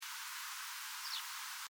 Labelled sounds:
Eurasian Skylark (Alauda arvensis)
- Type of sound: nocturnal flight call
- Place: Great Britain (near Hexham), Northumberland, England, United Kingdom
- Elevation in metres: 150
- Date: 2021-09-17 00:30
- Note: Nocmig recording from my garden. High pass filter 1 Khz. Possibly Skylark?